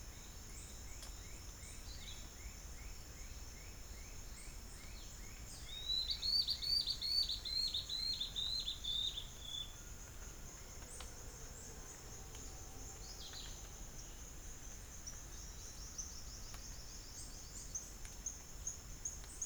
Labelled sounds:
Spotted Antbird (Hylophylax naevioides)
- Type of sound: song